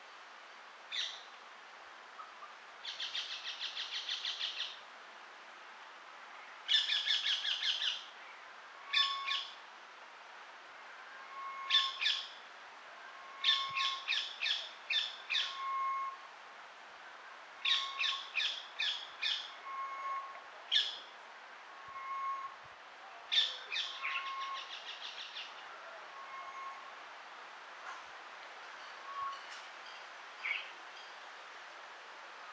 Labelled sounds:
Grey-headed Bushshrike (Malaconotus blanchoti)
- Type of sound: song